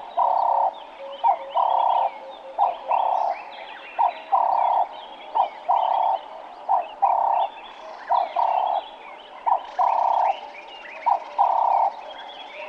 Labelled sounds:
Ring-necked Dove (Streptopelia capicola)
- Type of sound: song